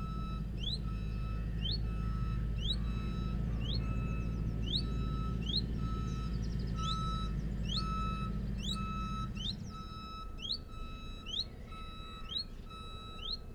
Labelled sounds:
Common Chiffchaff (Phylloscopus collybita)
- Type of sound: call